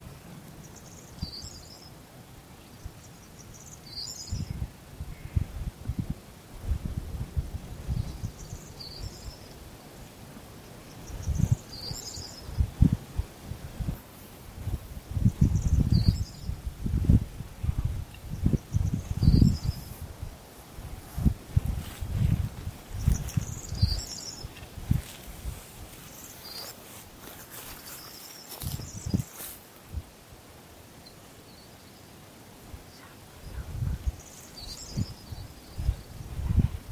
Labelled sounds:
Corn Bunting (Emberiza calandra)
- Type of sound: song
- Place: Puth, Schinnen, Limburg, Netherlands
- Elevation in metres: 90
- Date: 2013-03-24 13:45